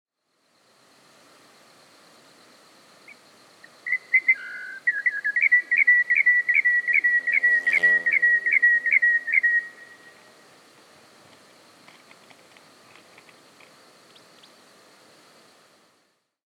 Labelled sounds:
Spiny-cheeked Honeyeater (Acanthagenys rufogularis)
- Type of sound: song
- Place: Paroo Darling National Park, New South Wales, Australia
- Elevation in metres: 120
- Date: 2020-08-30 18:00